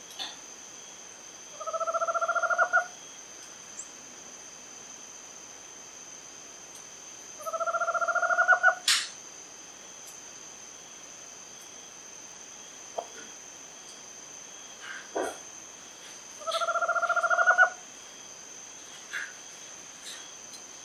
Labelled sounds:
Tropical Screech Owl (Megascops choliba)
- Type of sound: song